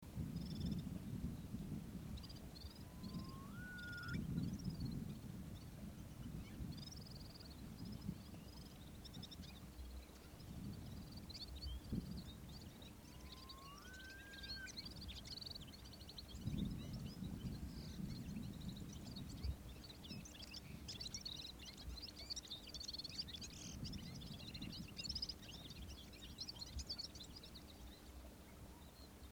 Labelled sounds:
Red-fronted Serin (Serinus pusillus)
- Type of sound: call, song
- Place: Gaish, Kosmostantsia, Ile Alatau State National Park, Kazakhstan
- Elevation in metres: 3000
- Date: 2007-05-15
- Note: Rather distant higher up the slopes